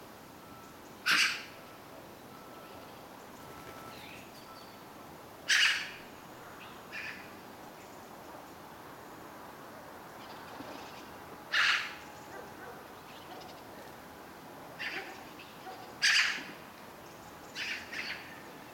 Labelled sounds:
Eurasian Magpie (Pica pica)
- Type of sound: call
- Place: Camp de Túria (near Náquera), Valencia, Comunidad Valenciana, Spain
- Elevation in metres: 200
- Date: 2020-10-31 07:30